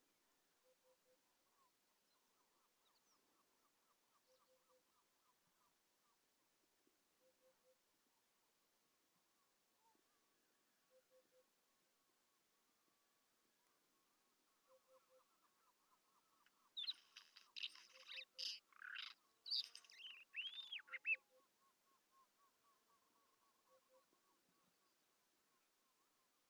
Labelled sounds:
Isabelline Wheatear (Oenanthe isabellina)